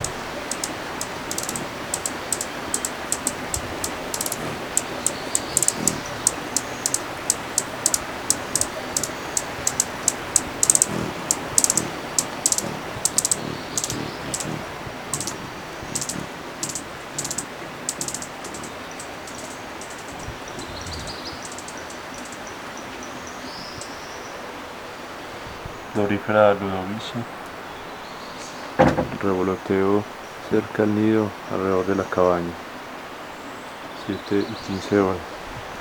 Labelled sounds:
Green-fronted Lancebill (Doryfera ludovicae)
- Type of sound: call
- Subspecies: ludovicae
- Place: Reserva Natural río Ñambí, Vereda el Barro, Altaquer, Barbacoas, Nariño., Colombia
- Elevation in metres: 1300
- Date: 2014-01-20 07:15
- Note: Calls for a bird near to the nest. Distance: 10 m to mic. ID accurancy: 100%. Habitat: Tropical to low montane rain forest. Code: NAMBI _1351. TASCAM DR 100 MKII with Sennheiser ME 66